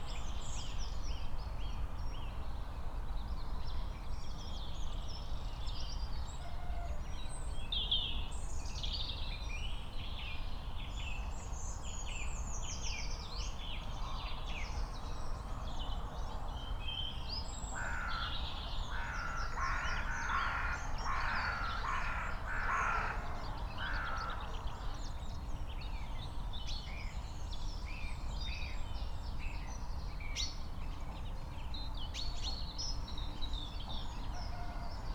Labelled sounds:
Eurasian Treecreeper (Certhia familiaris)
- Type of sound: song